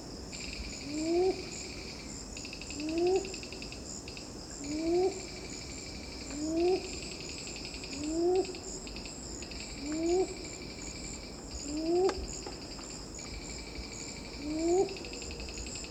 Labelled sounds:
Red-billed Ground Cuckoo (Neomorphus pucheranii)
- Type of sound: song